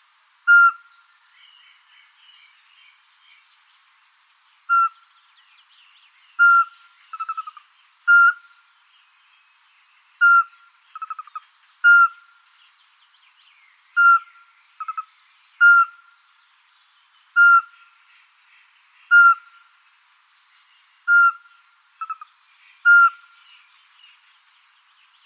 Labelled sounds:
Eurasian Pygmy Owl (Glaucidium passerinum)
- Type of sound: song